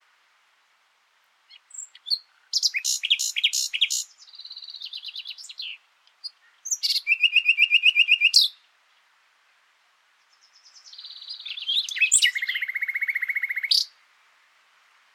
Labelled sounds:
Common Nightingale (Luscinia megarhynchos)
- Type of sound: song
- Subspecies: megarhynchos
- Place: Neeracherried ZH, Switzerland
- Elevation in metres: 410
- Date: 2010-05-15 07:00